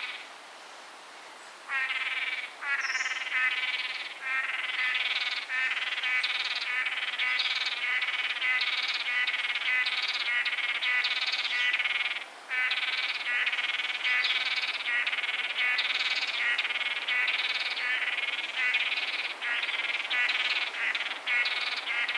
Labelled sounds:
Blue-backed Manakin (Chiroxiphia pareola)
- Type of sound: song